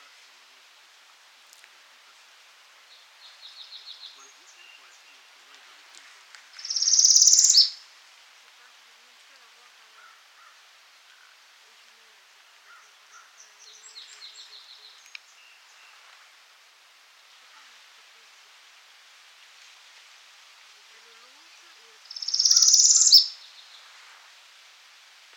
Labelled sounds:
Northern Parula (Setophaga americana)
- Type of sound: song